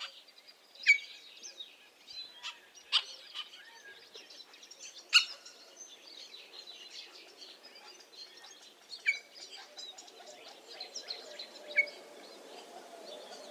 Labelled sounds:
Bullock's Oriole (Icterus bullockii)
- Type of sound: call